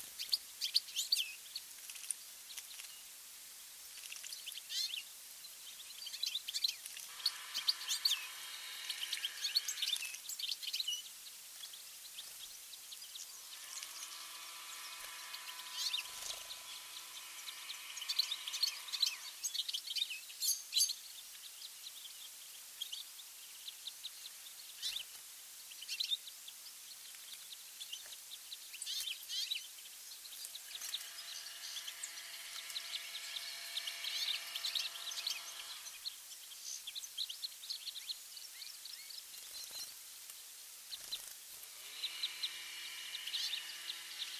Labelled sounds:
European Goldfinch (Carduelis carduelis)